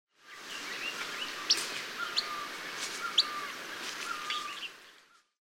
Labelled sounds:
Green-crowned Warbler (Phylloscopus burkii)
- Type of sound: call
- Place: Sattal, Nainital, Uttarakhand, India
- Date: 2019-04-14 11:00